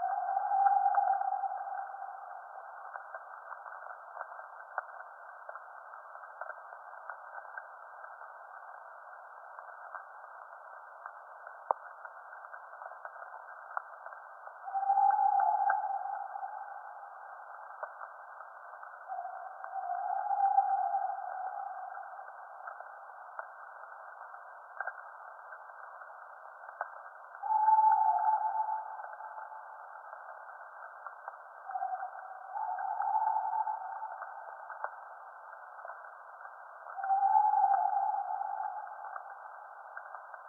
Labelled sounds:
Tawny Owl (Strix aluco)
- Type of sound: song